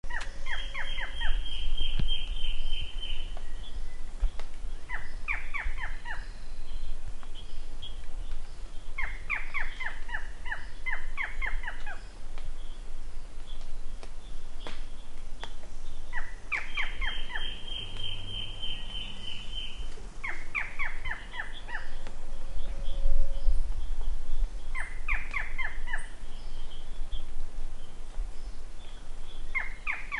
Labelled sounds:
Barred Forest Falcon (Micrastur ruficollis)
- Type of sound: call
- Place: Septimo Paraiso, Mindo, Pichincha, Ecuador
- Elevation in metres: 1600
- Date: 2008-04-05 06:20